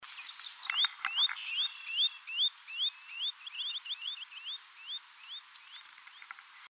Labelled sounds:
Spotted Sandpiper (Actitis macularius)
- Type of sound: call
- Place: Tawas Point, Michigan, United States
- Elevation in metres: 180
- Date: 2016-05-21 06:00